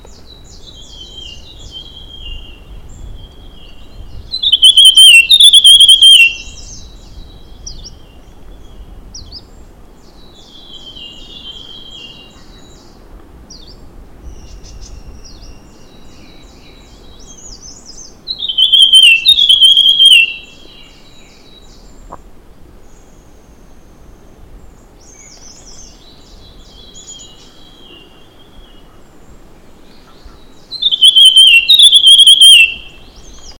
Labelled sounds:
Rufous Sibia (Heterophasia capistrata)
- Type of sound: song